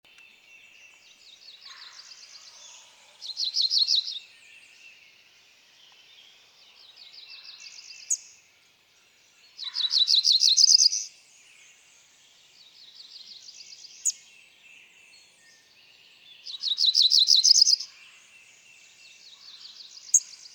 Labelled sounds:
Cerulean Warbler (Setophaga cerulea)
- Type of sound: call, flight call, song
- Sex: male
- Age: adult
- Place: Mississippi Palisades State Park (near Savanna), Carroll, Illinois, United States
- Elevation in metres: 200
- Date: 2023-05-09 05:49
- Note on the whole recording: Begins singing partial songs before transitioning to complete songs at full volume